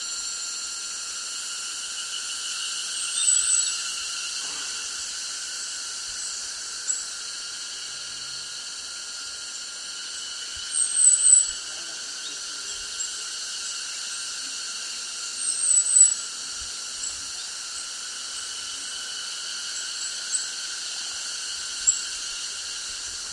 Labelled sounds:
Snowy-browed Flycatcher (Ficedula hyperythra)
- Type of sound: song